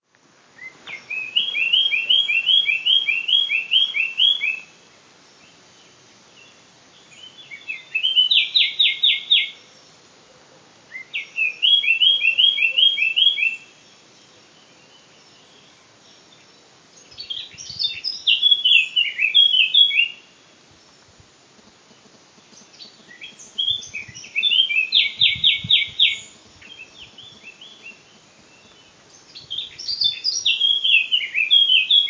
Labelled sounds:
Eurasian Blackcap (Sylvia atricapilla)
- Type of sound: song
- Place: Comillas, Spain
- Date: 2012-08-12 10:00
- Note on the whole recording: A lot of S. atricapilla in the North of Spain has this special fluiting note at the end of the song